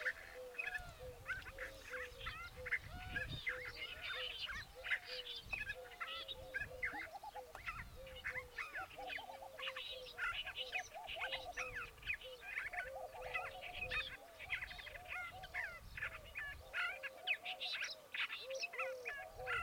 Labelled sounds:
Basra Reed Warbler (Acrocephalus griseldis)
- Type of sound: song